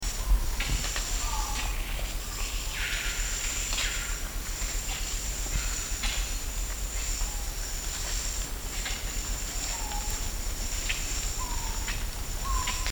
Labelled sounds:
Dark-winged Trumpeter (Psophia viridis)
- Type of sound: call
- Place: Mato Grosso; Rio Cristalino, Brazil
- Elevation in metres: 300
- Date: 2004-04-10